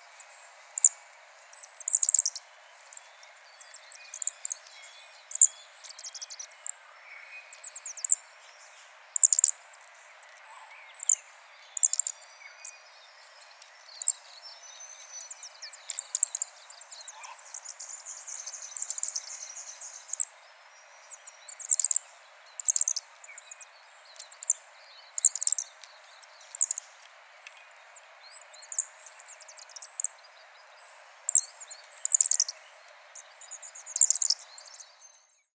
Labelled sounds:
Superb Fairywren (Malurus cyaneus)
- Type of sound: call